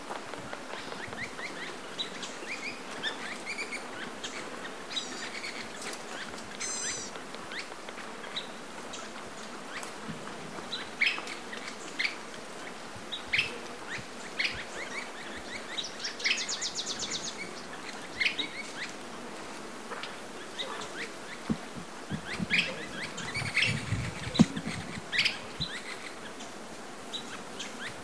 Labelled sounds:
Nutting's Flycatcher (Myiarchus nuttingi)
- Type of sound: call
- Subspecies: inquietus
- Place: Arroyo Aduana, Sonora, Mexico
- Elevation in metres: 500
- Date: 2014-12-17 13:00